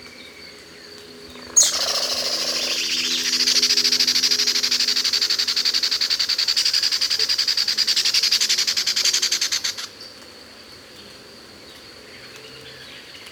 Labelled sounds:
Ceara Gnateater (Conopophaga cearae)
- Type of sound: alarm call, flight call
- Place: Areia, Areia, Paraíba, Brazil
- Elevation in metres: 600
- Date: 2023-03-14 10:30